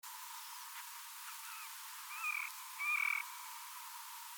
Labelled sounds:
Horned Grebe (Podiceps auritus)
- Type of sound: call
- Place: Khromtau District, Aktobe, Kazakhstan
- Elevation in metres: 260
- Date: 2014-04-27 20:00